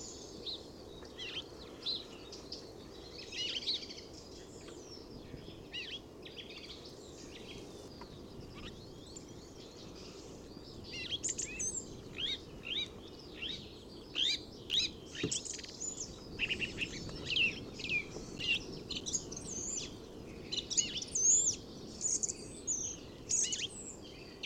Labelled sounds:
Rock Sparrow (Petronia petronia)
- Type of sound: call